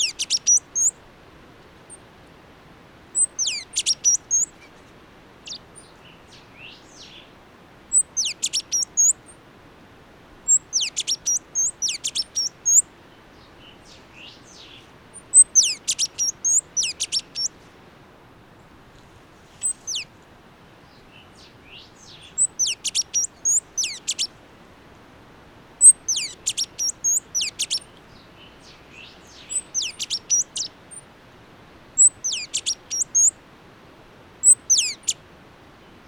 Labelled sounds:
Cochabamba Mountain Finch (Poospiza garleppi)